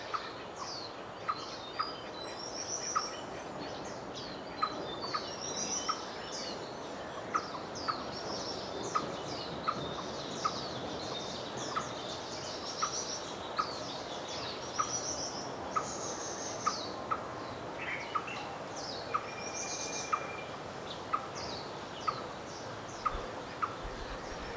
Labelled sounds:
Pale Thrush (Turdus pallidus)
- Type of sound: call
- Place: Taiwan, Nantou County, Taiwan Province
- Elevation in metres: 260
- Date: 2021-02-23 08:23